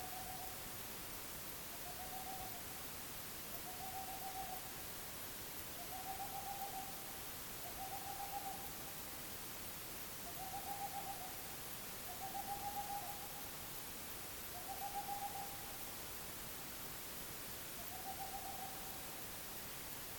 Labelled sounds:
Boreal Owl (Aegolius funereus)
- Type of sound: song